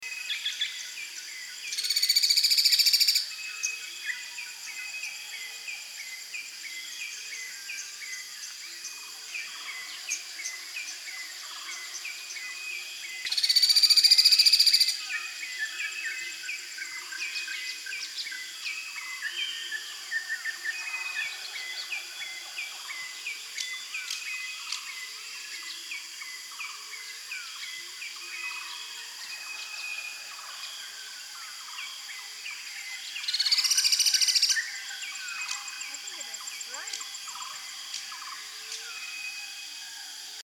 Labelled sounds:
Buff-rumped Woodpecker (Meiglyptes tristis)
- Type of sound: song
- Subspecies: grammithorax
- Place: Taman Negara: Merapoh entrance road, Pahang, Malaysia
- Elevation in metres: 180
- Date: 2016-08-23 09:41